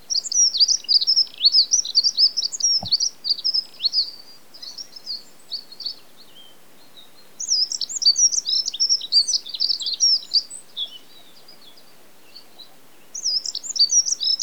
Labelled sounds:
Dunnock (Prunella modularis)
- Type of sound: song